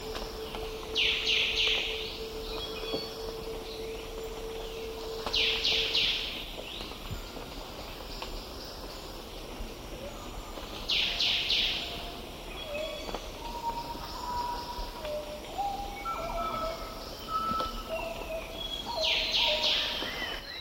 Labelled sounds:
Sooty Thicket Fantail (Rhipidura threnothorax)
- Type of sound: song
- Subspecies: threnothorax
- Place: Waropen Atas, Papua, Indonesia
- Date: 2007-05-02 06:50